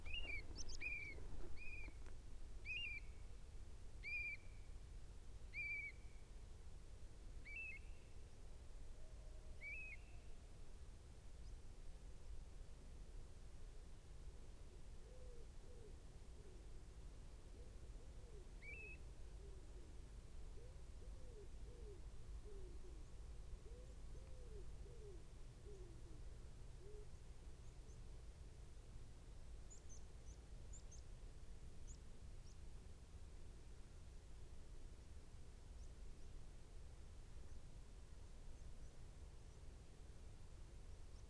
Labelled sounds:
European Golden Plover (Pluvialis apricaria)
- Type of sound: alarm call, flight call
- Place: Ryedale District (near West Lutton), North Yorkshire, England, United Kingdom
- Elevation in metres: 100
- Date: 2015-09-14 07:28